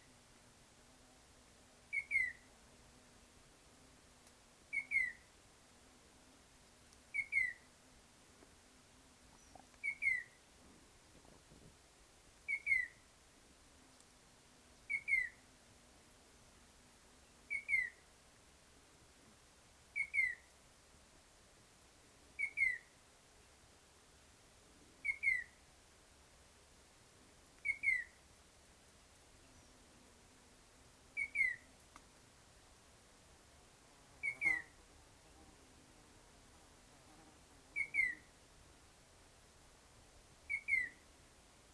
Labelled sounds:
Bolivian Antpitta (Grallaria cochabambae)
- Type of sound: song